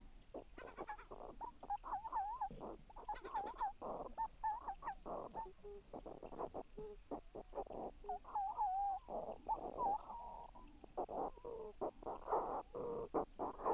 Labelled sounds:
Manx Shearwater (Puffinus puffinus)
- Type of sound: call, song
- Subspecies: puffinus
- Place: Marloes and St. Brides, Pembrokeshire, Wales, United Kingdom
- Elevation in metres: 30
- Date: 2016-05-16 00:36
- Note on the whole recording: Manx shearwater calls/song ... not filtered ... open lavaliers on the end of a fishing landing pole ... background noise ... birds calling from burrow